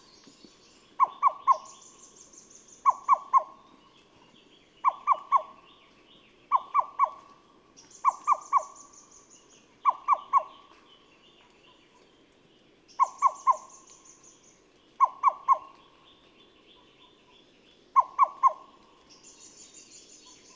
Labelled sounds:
Madagascar Cuckoo (Cuculus rochii)
- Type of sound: song